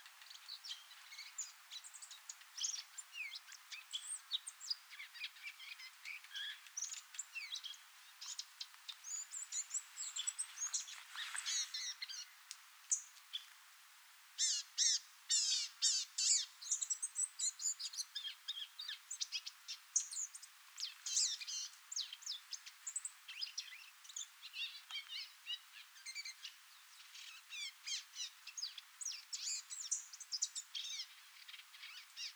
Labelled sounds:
Blue-grey Gnatcatcher (Polioptila caerulea)